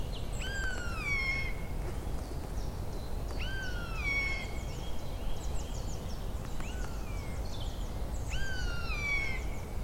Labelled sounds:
Eurasian Jay (Garrulus glandarius)
- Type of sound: call
- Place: Kapellen, Antwerpen, Vlaams Gewest, Belgium
- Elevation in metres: 10
- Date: 2015-04-06 09:00